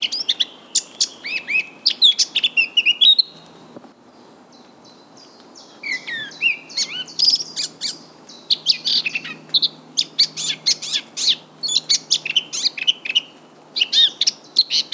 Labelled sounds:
Eurasian Blackcap (Sylvia atricapilla)
- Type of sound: song
- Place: Siebentischwald, Augsburg, Bavarian Swabia, Bavaria, Germany
- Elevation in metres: 500
- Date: 2014-07-11 07:30